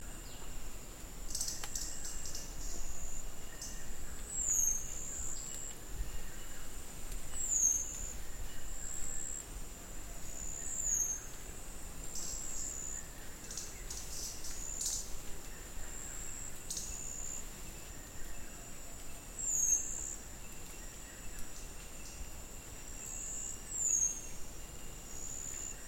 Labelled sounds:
White-tailed Ant Thrush (Neocossyphus poensis)
- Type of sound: call, song
- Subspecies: poensis
- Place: Parc National de la Forêt de Taï, Ivory Coast
- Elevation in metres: 130
- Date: 2015-03-05 09:00
- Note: Calls and a song coming from a small family group